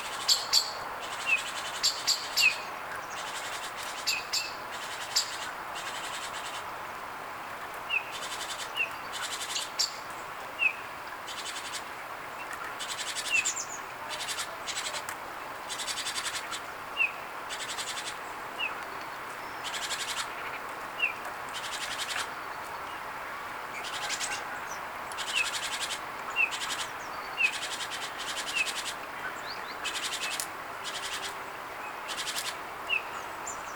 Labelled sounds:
Eurasian Bullfinch (Pyrrhula pyrrhula)
- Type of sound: call